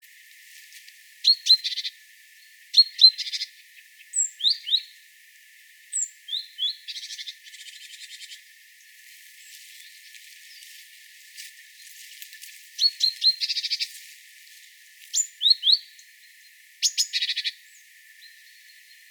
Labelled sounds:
Great Tit (Parus major)
- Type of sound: call
- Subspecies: major
- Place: Cheboksary, gorod Cheboksary, Республика Чувашская - Чувашия, Russian Federation
- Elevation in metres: 190
- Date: 2016-09-30 10:00